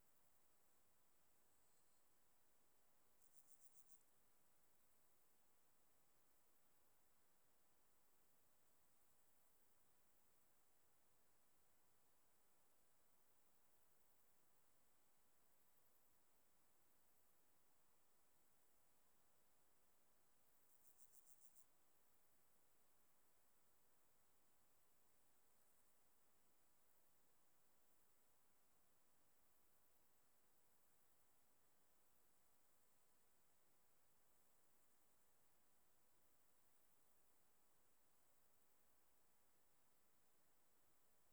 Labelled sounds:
Uhagon's Grasshopper (Omocestus uhagonii)
- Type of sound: calling song
- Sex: male
- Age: adult
- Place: (Madrid) Alto de Navocerrada, 12 july 2019 loc 2, Spain
- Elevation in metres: 2150
- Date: 2019-07-12 14:34